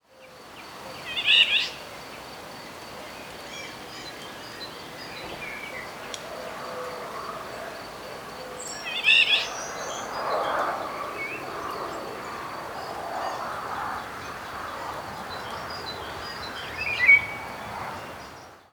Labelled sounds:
Eurasian Golden Oriole (Oriolus oriolus)
- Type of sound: call, song
- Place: Ribeira da Assêca - Ponte São Domingos, Tavira, Faro, Portugal
- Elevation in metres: 10
- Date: 2022-04-17 10:03